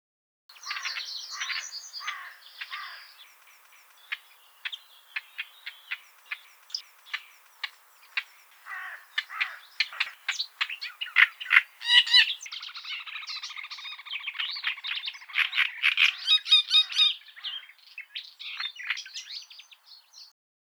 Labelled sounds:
Great Reed Warbler (Acrocephalus arundinaceus)
- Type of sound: call, song
- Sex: male
- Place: Schilfweiher (reed) near Finning, Landsberg/L., Oberbayern, Bayern, Germany
- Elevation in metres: 650
- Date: 2018-05-04 6:28
- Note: Calls in Transition to song. Cut of XC428976 (Soundscape)